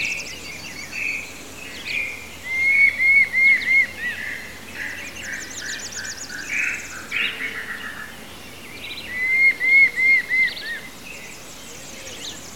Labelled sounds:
Red-billed Scythebill (Campylorhamphus trochilirostris)
- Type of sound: song